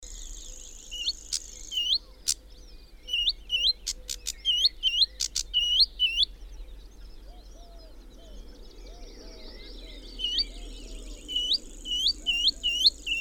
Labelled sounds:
Sedge Warbler (Acrocephalus schoenobaenus)
- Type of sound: song
- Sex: male
- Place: Dervaig, Argyll and Bute, Scotland, United Kingdom
- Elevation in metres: 0
- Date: 2011-05-02 06:40
- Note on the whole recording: Sedge warbler and grasshopper warbler soundscape... not filtered ... parabolic